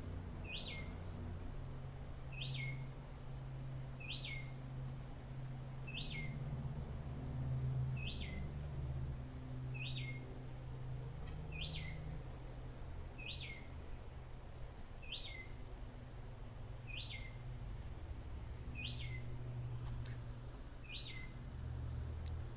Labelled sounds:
Grey-breasted Wood Wren (Henicorhina leucophrys)
- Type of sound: song